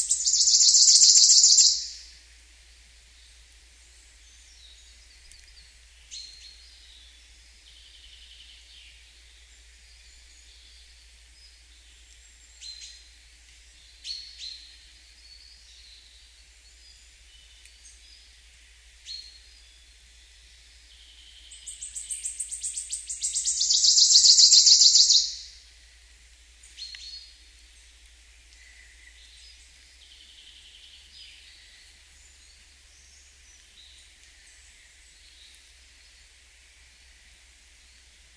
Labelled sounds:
Wood Warbler (Phylloscopus sibilatrix)
- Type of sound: song